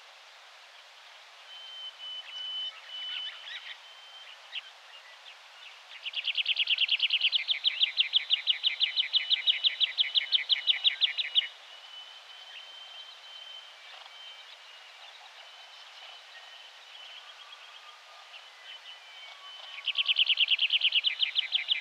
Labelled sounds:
White-winged Triller (Lalage tricolor)
- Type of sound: song